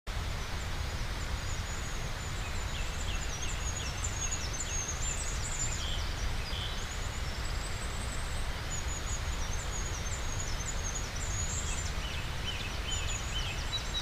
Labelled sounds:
Goldcrest (Regulus regulus)
- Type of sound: song
- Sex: male
- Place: Valle del Bujaruelo, Huesca, Aragón, Spain
- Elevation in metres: 1200
- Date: 2017-04-26
- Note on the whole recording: Grabado en bosque de coníferas de alta montaña